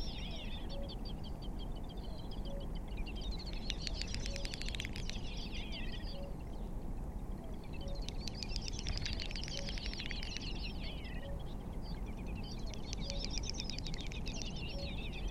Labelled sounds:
Great Snipe (Gallinago media)